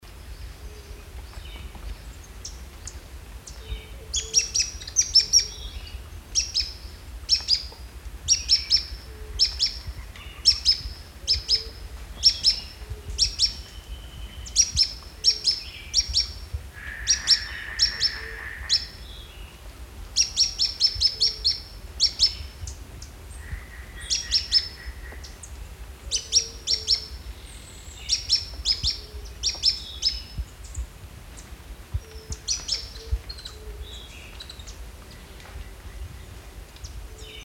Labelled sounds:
Streak-capped Spinetail (Cranioleuca hellmayri)
- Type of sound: call, calls
- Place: Magdalena: San Lorenzo ridge, Sierra Nevada de Santa Marta, Colombia
- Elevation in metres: 2175
- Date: 2007-02-11 07:25